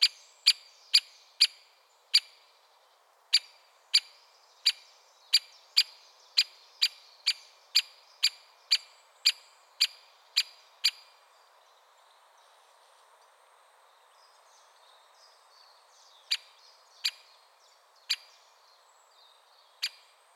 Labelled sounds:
Great Spotted Woodpecker (Dendrocopos major)
- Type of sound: call